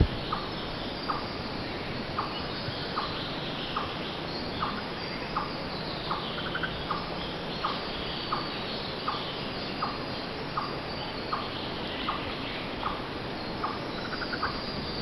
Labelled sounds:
Green Barbet (Stactolaema olivacea)
- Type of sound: call
- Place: Chita Forest, southern Udzungwa Scarp (btw Funo and Suni camps), Tanzania
- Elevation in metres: 1368
- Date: 2019-07-09 11:11